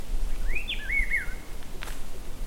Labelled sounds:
Rufous-browed Peppershrike (Cyclarhis gujanensis)
- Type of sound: song
- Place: Aparta hotel el Oasis, Taganga, Santa Marta, Magdalena, Colombia
- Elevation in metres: 70
- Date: 2017-01-07 17:00